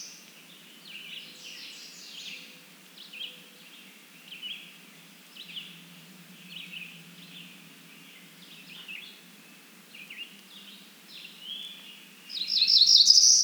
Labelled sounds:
Cerulean Warbler (Setophaga cerulea)
- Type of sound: song